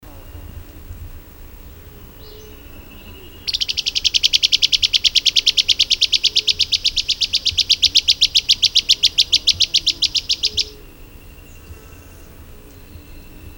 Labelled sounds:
White-throated Tyrannulet (Mecocerculus leucophrys)
- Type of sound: song
- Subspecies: montensis
- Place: Magdalena: San Lorenzo ridge, Sierra Nevada de Santa Marta, Colombia
- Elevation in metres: 2700
- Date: 2019-06-03 07:56